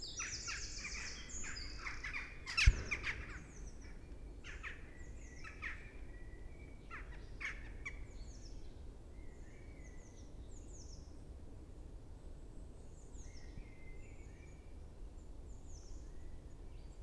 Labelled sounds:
Western Jackdaw (Coloeus monedula)
- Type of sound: call
- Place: Ryedale District (near West Heslerton), North Yorkshire, England, United Kingdom
- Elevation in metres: 170
- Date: 2015-03-15 07:26
- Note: Jackdaw calls ... not filtered ... parabolic